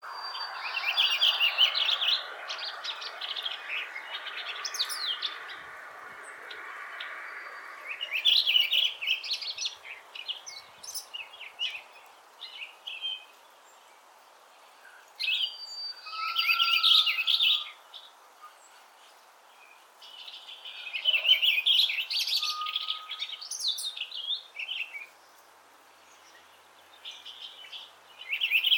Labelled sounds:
Purple Finch (Haemorhous purpureus)
- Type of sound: song
- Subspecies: californicus
- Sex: female
- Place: Port Townsend, Jefferson County, Washington, United States
- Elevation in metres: 20
- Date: 2021-04-02 10:00
- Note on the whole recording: warbling song by female with some mimicry